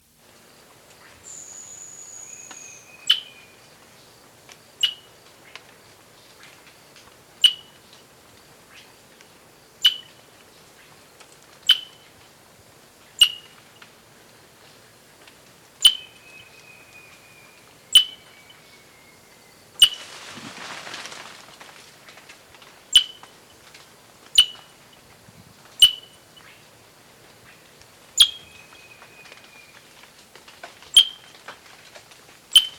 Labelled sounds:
Slaty Bristlefront (Merulaxis ater)
- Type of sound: call
- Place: Ubatuba - Folha Seca road, Sao Paulo, Brazil
- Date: 2004-07-23 10:00
- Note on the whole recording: ID certainty 100%. (Archiv. tape 322 side A track 24 seq. A)